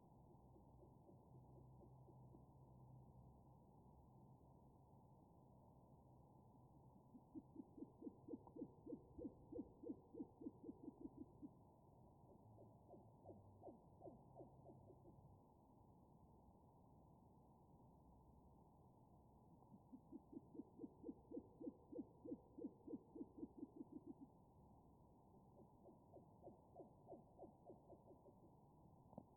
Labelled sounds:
Mottled Owl (Strix virgata)